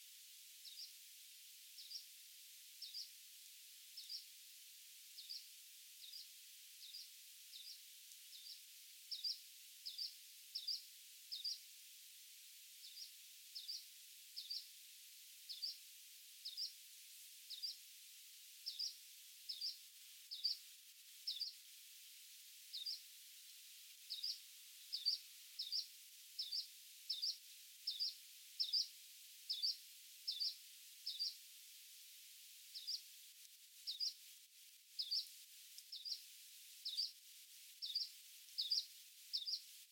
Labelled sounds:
Hume's Leaf Warbler (Phylloscopus humei)
- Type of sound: call